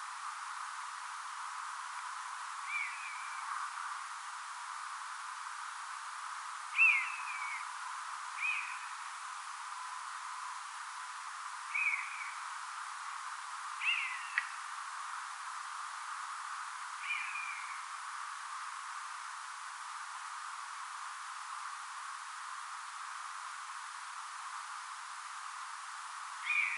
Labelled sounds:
Eurasian Jay (Garrulus glandarius)
- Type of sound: call